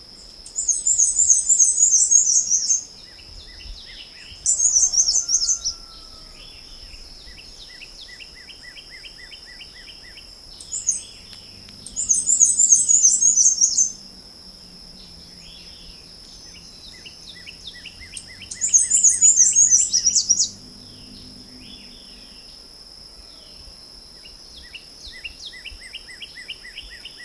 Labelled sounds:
Black-and-white Warbler (Mniotilta varia)
- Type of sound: song